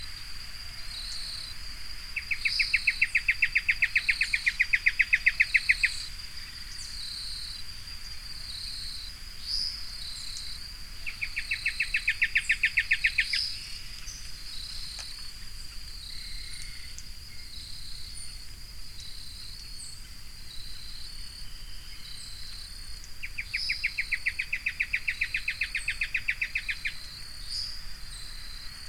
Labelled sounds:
Black-hooded Antwren (Formicivora erythronotos)
- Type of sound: song
- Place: Angra dos Reis, Rio de Janeiro, Brazil
- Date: 2004-07-26 07:45
- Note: ID certainty 100%. (Archiv. tape 324 side B track 12 seq. B)